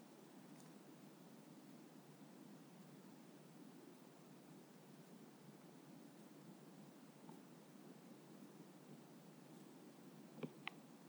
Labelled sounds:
Eurasian Jay (Garrulus glandarius)
- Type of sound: call